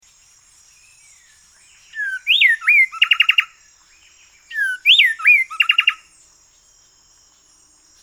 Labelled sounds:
Black-throated Wren (Pheugopedius atrogularis)
- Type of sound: song
- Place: La Selva, Sarapiqui, Heredia, Costa Rica
- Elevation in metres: 35
- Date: 2011-02-10 07:00
- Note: natural vocalization; song from a single bird